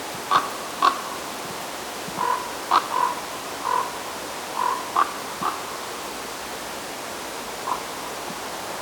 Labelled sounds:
Northern Raven (Corvus corax)
- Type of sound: flight call
- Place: Gmina Turawa (near Zawada), województwo opolskie, Poland
- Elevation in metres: 160
- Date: 2022-01-23 12:30